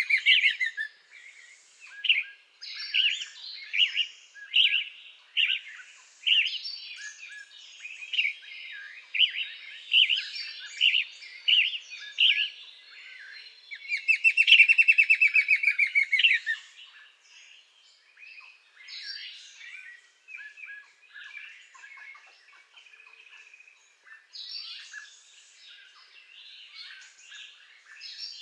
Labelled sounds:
Ivory-billed Woodcreeper (Xiphorhynchus flavigaster)
- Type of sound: song